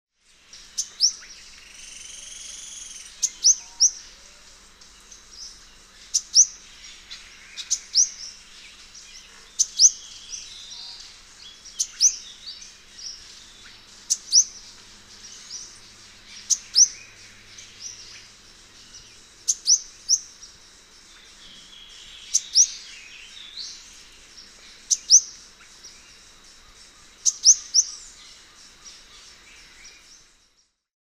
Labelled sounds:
White-winged Tanager (Piranga leucoptera)
- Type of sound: call
- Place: RNP Los Tarrales, Suchitepéquez, Guatemala
- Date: 2024-02-11 06:00